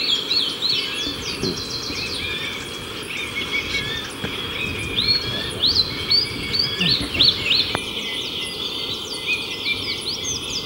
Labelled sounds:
White-rimmed Brushfinch (Atlapetes leucopis)
- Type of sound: song
- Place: Napo: pass of Cord. de los Guacamayos, Ecuador
- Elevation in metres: 2300
- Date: 1995-08-03